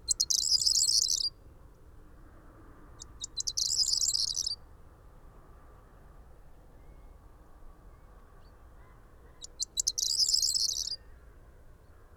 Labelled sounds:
Corn Bunting (Emberiza calandra)
- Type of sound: song